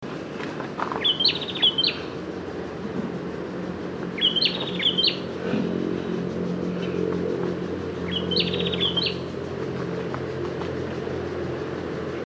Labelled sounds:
Olive-backed Tailorbird (Orthotomus sepium)
- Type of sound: song
- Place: Gerokgak, Buleleng, Bali, Indonesia
- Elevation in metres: 0
- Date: 2009-07-26
- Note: Bird singing in mid strata of trees in a garden near beachfront. Recording equipment: Telinga Pro 7 Stereo Dat mic, Tascam HD P2